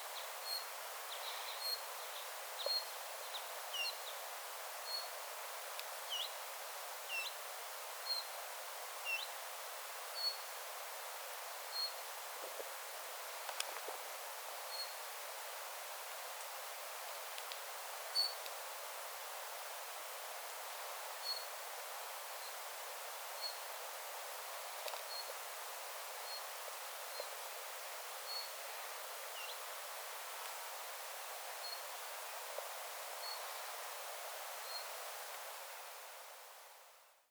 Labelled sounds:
Common Chiffchaff (Phylloscopus collybita)
- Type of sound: call